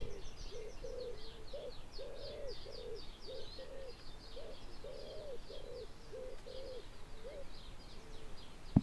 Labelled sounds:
Common Wood Pigeon (Columba palumbus)
- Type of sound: song
- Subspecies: azorica
- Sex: male
- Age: adult
- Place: Quinta da Vinagreira, Angra do Heroísmo, Açores, Portugal
- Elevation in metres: 130
- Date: 2022-05-19 14:18